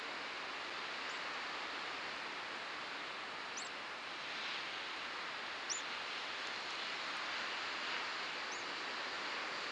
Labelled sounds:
European Rock Pipit (Anthus petrosus)
- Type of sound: aberrant, flight call
- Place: Île-de-Sein, Finistère, Bretagne, France
- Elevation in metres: 0
- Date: 2019-10-10 09:00